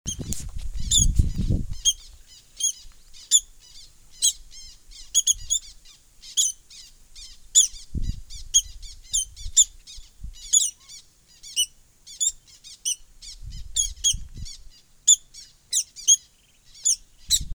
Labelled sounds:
Virginia Rail (Rallus limicola)
- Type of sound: alarm call
- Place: Clifton (near Fingal), Cass County, North Dakota, United States
- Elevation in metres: 360
- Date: 2020-07-11 13:00
- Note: One or more virginia rails emitting alarm calls near a nesting site with black terns calling as well